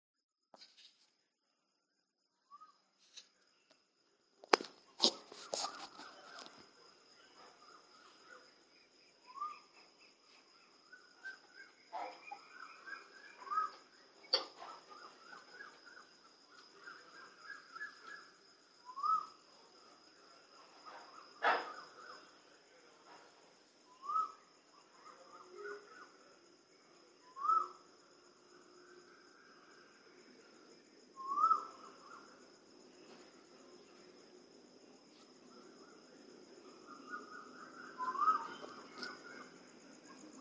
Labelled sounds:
Asian Koel (Eudynamys scolopaceus)
- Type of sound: call, flight call, song
- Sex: female, male
- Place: Bhusawal, Jalgaon, Maharashtra, India
- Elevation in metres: 220
- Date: 2016-08-20